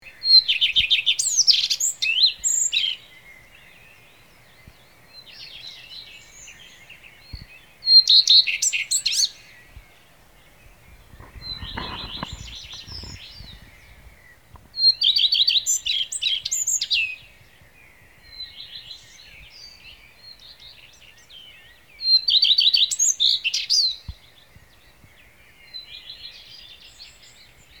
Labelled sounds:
Common Redstart (Phoenicurus phoenicurus)
- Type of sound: song
- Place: Falsterbo bird observatory and ringing station, Sweden
- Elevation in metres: 8
- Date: 2010-05-20 03:56
- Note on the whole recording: Song before sunrise